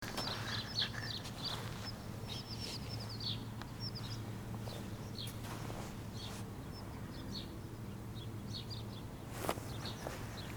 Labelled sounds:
Horned Lark (Eremophila alpestris)
- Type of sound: flight call
- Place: Noyabrsk, Gorod Noyabr'sk, Yamalo-Nenetskiy, Russian Federation
- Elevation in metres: 100
- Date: 2018-06-04 05:30